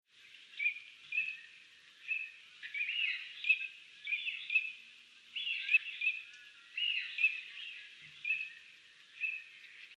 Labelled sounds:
Eurasian Teal (Anas crecca)
- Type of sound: call
- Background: (Achtergrond: Smient)
- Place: Uitkerkse polders, West-Vlaanderen, Belgium
- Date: 2007-11-24 07:30